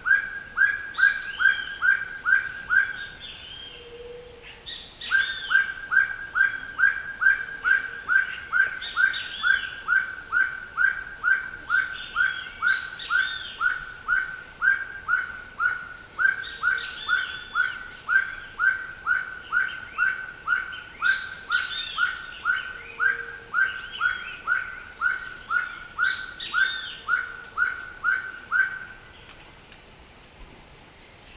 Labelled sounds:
Slaty-breasted Wood Rail (Aramides saracura)
- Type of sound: song